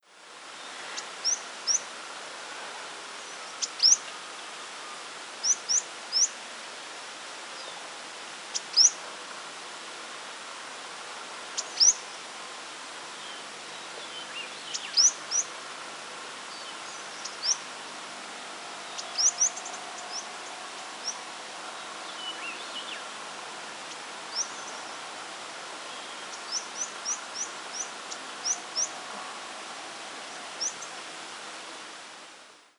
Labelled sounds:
White-winged Tanager (Piranga leucoptera)
- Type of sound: song
- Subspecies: leucoptera
- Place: Tlaixo, Zongolica, Veracruz, Mexico
- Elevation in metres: 1500
- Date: 2019-02-02 08:30